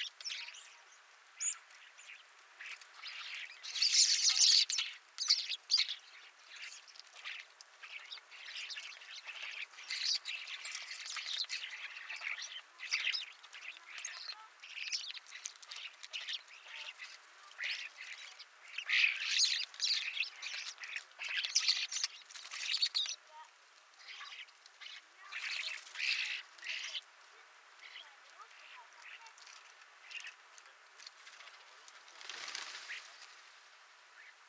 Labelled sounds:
Common Starling (Sturnus vulgaris)